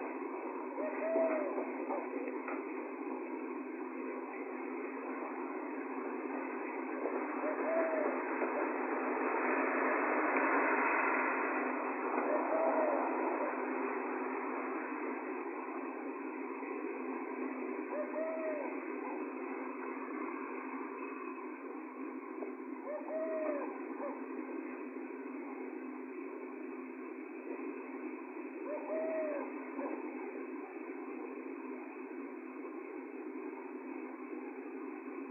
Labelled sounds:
Eurasian Collared Dove (Streptopelia decaocto)